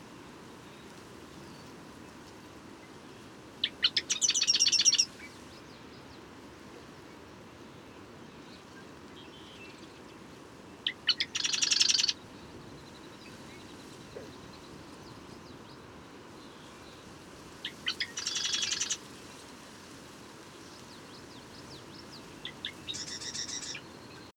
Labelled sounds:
Marsh Wren (Cistothorus palustris)
- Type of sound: song